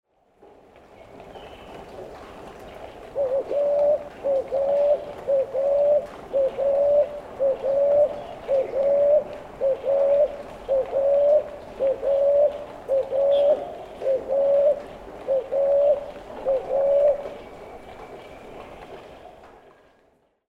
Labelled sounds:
Spotted Dove (Spilopelia chinensis)
- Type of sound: song
- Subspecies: chinensis
- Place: Tianlin Community, Shanghai, China
- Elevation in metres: 10
- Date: 2022-05-13 06:00
- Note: Sony PCM-D10 song in rain